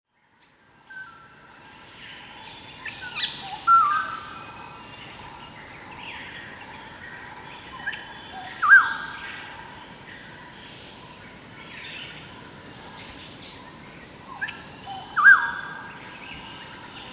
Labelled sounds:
Black-hooded Oriole (Oriolus xanthornus)
- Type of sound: song
- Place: Cat Tien National Park, Cochinchina, Vietnam
- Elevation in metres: 370